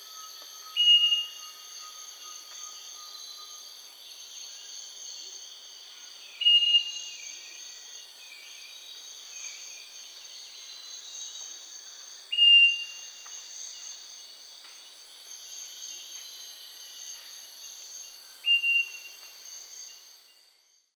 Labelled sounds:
Southern Nightingale-Wren (Microcerculus marginatus)
- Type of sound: song